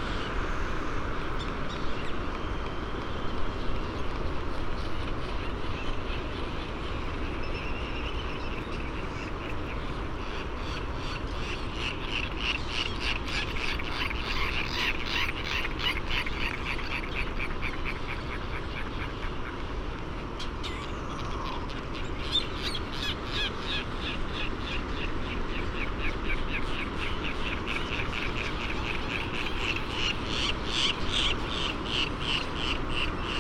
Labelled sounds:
White Tern (Gygis alba)
- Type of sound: call